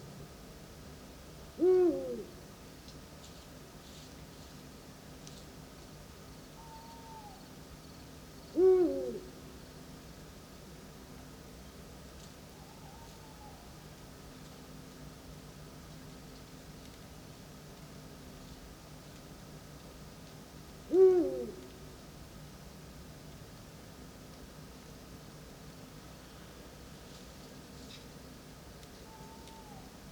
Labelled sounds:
Eurasian Eagle-Owl (Bubo bubo)
- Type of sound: song